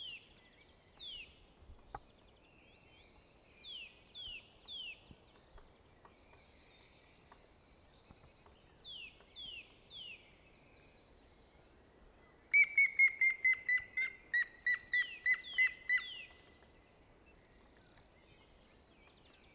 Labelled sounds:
Grey-headed Woodpecker (Picus canus)
- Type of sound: song